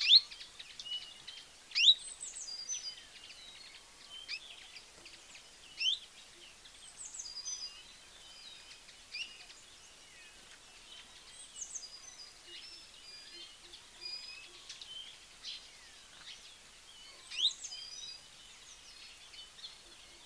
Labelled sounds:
Common Chiffchaff (Phylloscopus collybita)
- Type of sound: call